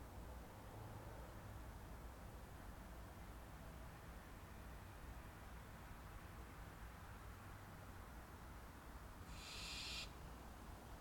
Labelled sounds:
Western Barn Owl (Tyto alba)